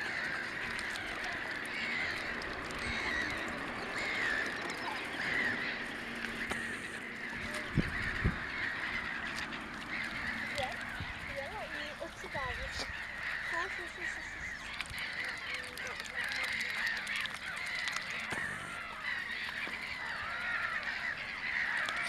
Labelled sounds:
Black-headed Gull (Chroicocephalus ridibundus)
- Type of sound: call